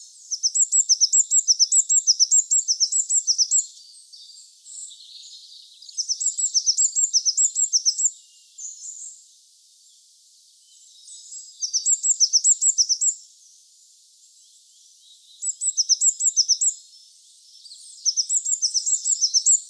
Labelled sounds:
Eurasian Blue Tit (Cyanistes caeruleus)
- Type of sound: song
- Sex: male
- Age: adult
- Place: Fontaine-le-Comte, Vienne, Nouvelle-Aquitaine, France
- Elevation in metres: 140
- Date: 2020-03-28 18:40